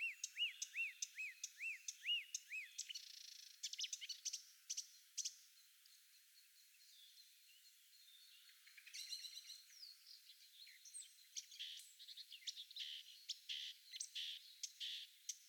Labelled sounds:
Marsh Warbler (Acrocephalus palustris)
- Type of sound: song